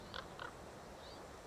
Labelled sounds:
Northern Raven (Corvus corax)
- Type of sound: flight call
- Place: Leersum, Utrechtse Heuvelrug, Utrecht, Netherlands
- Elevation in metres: 12
- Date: 2019-10-16 11:07
- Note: Calls from a group of 4 birds flying over. Olympus LS12 with 2 Primo EM172 mics